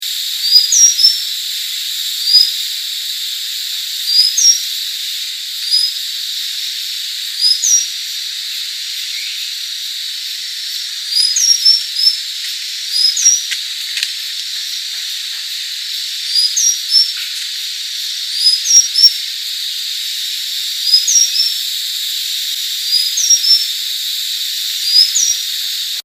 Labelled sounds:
Chestnut-naped Forktail (Enicurus ruficapillus)
- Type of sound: song
- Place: Danum Valley Field Centre, Danum Valley, Sabah, Borneo, Malaysia